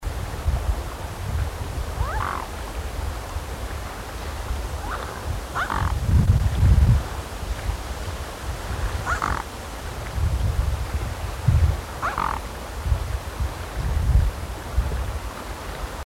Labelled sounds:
Mute Swan (Cygnus olor)
- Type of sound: call
- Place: Denmark Vemmetofte Strand, Denmark
- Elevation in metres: 0
- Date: 2011-06-12 14:00